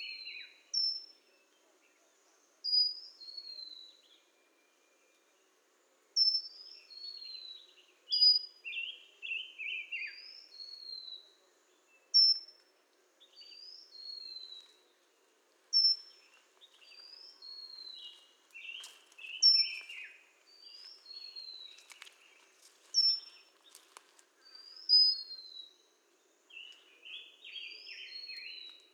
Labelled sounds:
Pygmy Cupwing (Pnoepyga pusilla)
- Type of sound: song